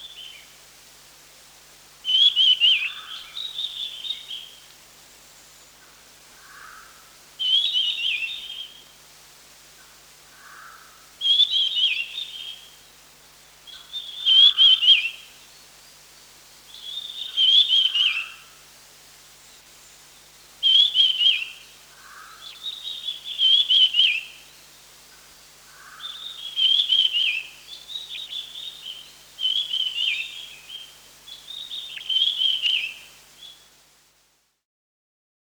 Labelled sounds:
Mountain Wren-Babbler (Gypsophila crassa)
- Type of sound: song